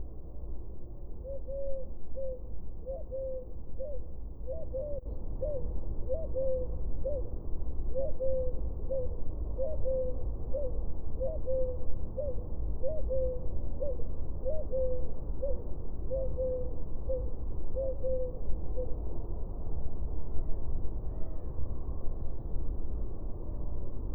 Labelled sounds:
Eurasian Collared Dove (Streptopelia decaocto)
- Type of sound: song
- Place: F44 - LA-CHAPELLE-SUR-ERDRE, center, France
- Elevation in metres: 30
- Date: 2023-12-28 09:24